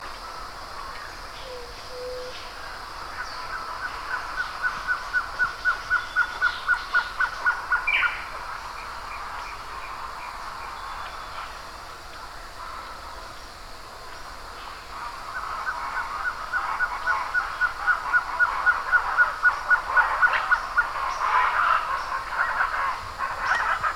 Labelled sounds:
Blue-crowned Trogon (Trogon curucui)
- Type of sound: ID certainty 100%. (Archiv. tape 379 side A track 28 seq. A)